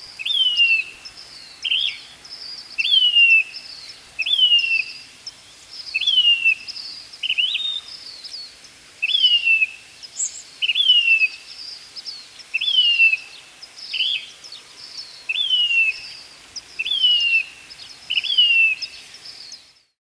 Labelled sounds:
Say's Phoebe (Sayornis saya)
- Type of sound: song